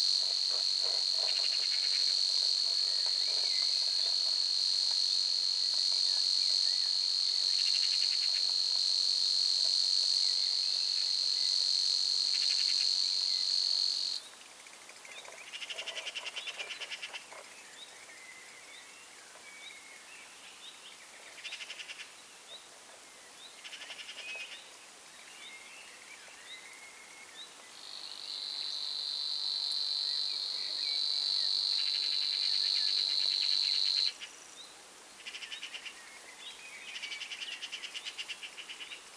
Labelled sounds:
Savi's Warbler (Locustella luscinioides)